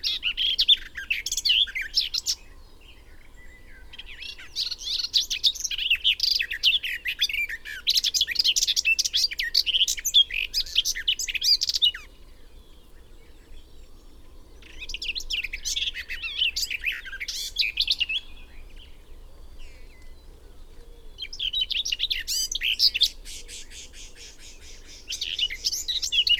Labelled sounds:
Garden Warbler (Sylvia borin)
- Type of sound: song